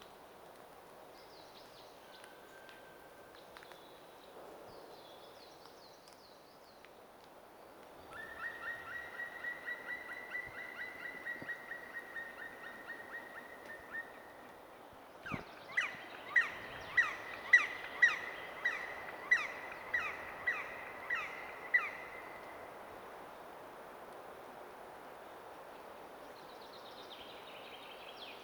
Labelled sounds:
Black Woodpecker (Dryocopus martius)